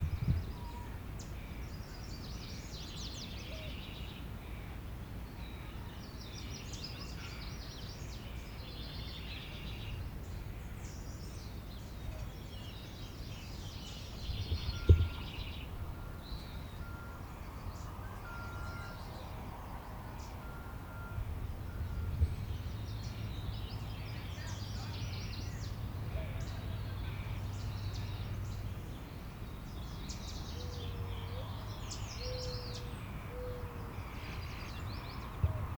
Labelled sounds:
American Yellow Warbler (Setophaga aestiva)
- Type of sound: song
- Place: Great Falls, Cascade County, Montana, United States
- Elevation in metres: 1000
- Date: 2016-06-03 13:47